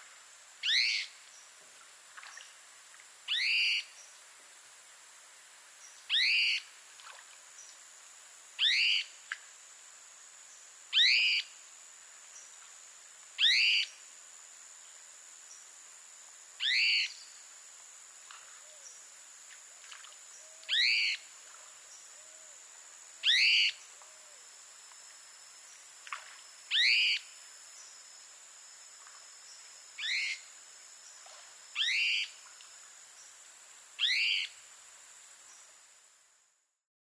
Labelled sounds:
Lesser Kiskadee (Philohydor lictor)